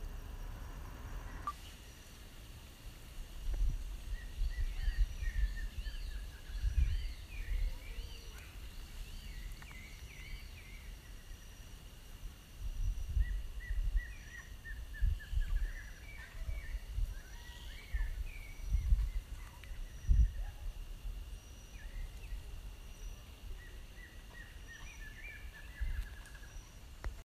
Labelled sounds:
Plain Antvireo (Dysithamnus mentalis)
- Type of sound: song